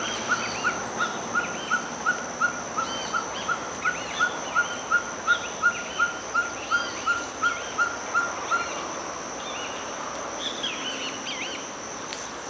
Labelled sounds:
Ferruginous Pygmy Owl (Glaucidium brasilianum)
- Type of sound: song